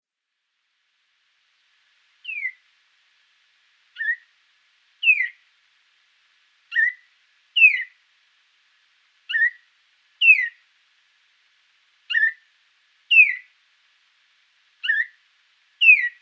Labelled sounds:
Red-crested Cardinal (Paroaria coronata)
- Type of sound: song
- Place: San Javier, Santa Fe, Argentina
- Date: 2006-12-15